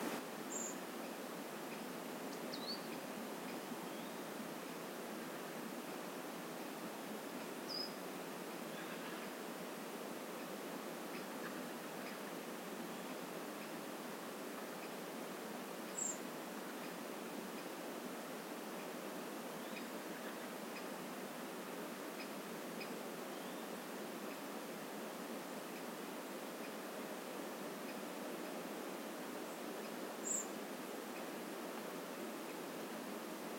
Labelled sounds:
Common Blackbird (Turdus merula)
- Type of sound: alarm call
- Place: Siebentischwald, Augsburg, Bavarian Swabia, Bavaria(negra I), Germany
- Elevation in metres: 500
- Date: 2016-01-18 10:00
- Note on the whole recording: "& call-'sri'" --- in mixed forest -- sound was trapped ... i am not shure if here is in forground also "Certhia ssp." ... with perhaps "sri call", too?